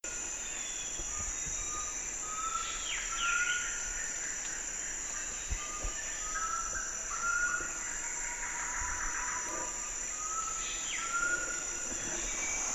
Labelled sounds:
Black Cuckoo (Cuculus clamosus)
- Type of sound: song
- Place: Ankasa Game Reserve, Ghana
- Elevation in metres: 80
- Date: 2013-09-14 09:00
- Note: Note the Blue-headed Crested Flycatcher calling too